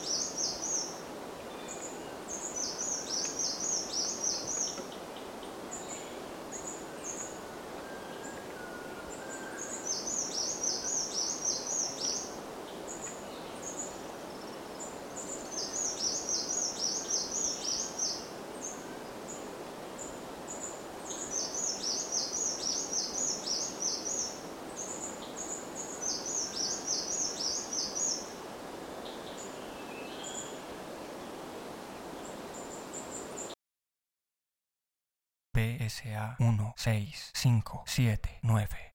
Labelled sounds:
Capped Conebill (Conirostrum albifrons)
- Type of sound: song